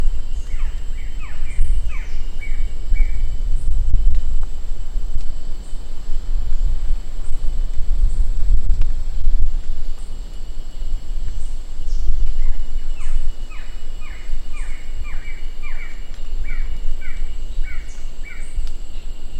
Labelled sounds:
Barred Forest Falcon (Micrastur ruficollis)
- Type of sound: call
- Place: Uruçuca, Uruçuca, Bahia, Brazil
- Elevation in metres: 150
- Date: 2016-01-23 06:30
- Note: Bird not seen. There appears to be two individuals, at the mid storey of the forest. The records was made in a region of southern Bahia, Brazil, covered by Atlantic forest. The voice is weird, but at the begining they made regular notes